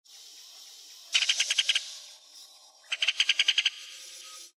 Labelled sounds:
Ringed Kingfisher (Megaceryle torquata)
- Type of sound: call
- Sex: male
- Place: Tipishca Lodge, Madre de Dios, Peru
- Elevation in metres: 220
- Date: 2013-02-20 05:33